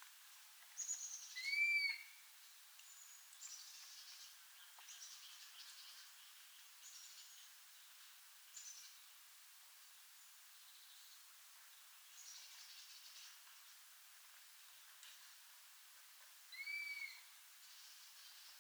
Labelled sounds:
Dusky-capped Flycatcher (Myiarchus tuberculifer)
- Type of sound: call